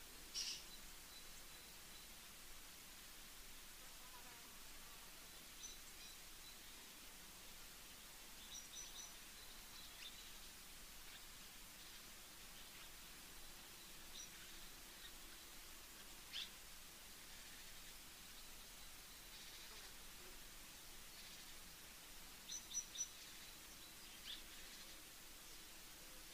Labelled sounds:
Lesser Kestrel (Falco naumanni)